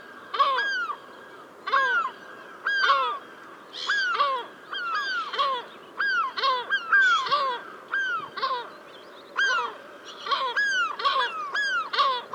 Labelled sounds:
European Herring Gull (Larus argentatus)
- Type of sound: call